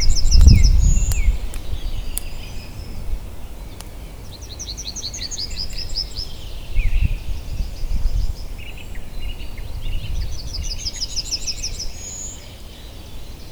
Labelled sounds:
Yellowhammer (Emberiza citrinella)